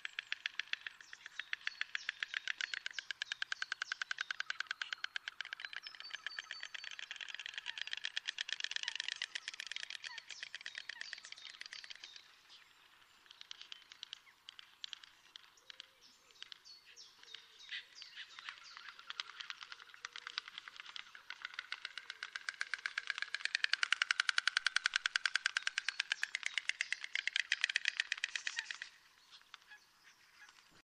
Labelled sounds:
White Stork (Ciconia ciconia)
- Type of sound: Bill clapping